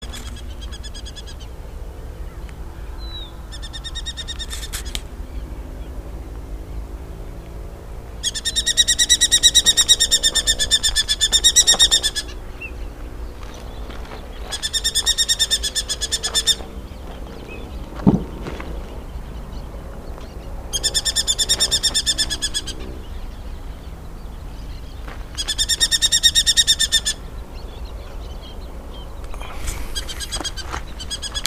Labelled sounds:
Aplomado Falcon (Falco femoralis)
- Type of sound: song
- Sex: female
- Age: adult
- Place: Iporá, State of Goiás, Brazil
- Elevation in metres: 600
- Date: 2022-09-24 07:20
- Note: In the Royal Road